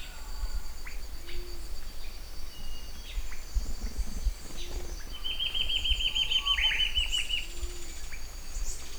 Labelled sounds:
Western Fire-eye (Pyriglena maura)
- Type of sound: song
- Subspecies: pacifica
- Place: Distrito Metropolitano de Quito, Pichincha, Parroquia Nanegalito, Nueva Granada, Hacienda Los Yumbos, Ecuador
- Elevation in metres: 1600
- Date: 2023-11-12 06:16